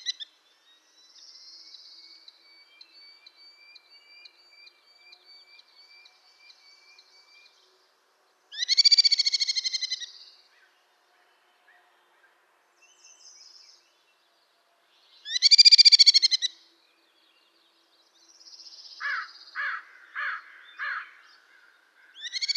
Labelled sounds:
Merlin (Falco columbarius)
- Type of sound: call